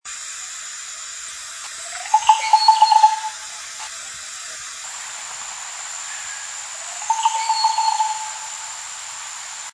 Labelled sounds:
Green Oropendola (Psarocolius viridis)
- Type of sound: song
- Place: Piedra de la Virgen, La Escalera, Bolívar, Venezuela
- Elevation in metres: 440
- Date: 2004-02-23 12:00
- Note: Songs of one male green oropendola in a small colony of just 4 nests